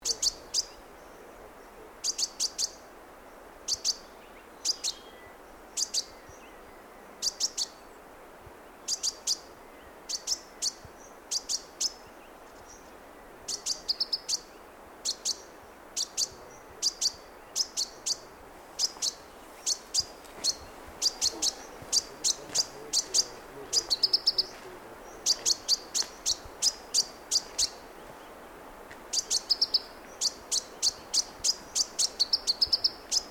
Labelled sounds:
Green-tailed Sunbird (Aethopyga nipalensis)
- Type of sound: song
- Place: Lama Camp, Arunachal Pradesh, India
- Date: 2009-02-13